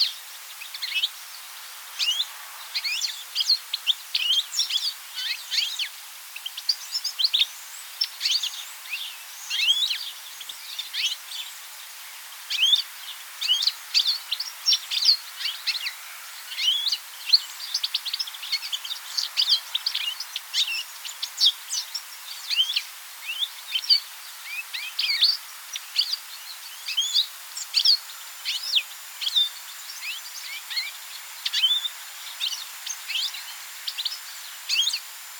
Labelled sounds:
European Goldfinch (Carduelis carduelis)
- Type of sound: song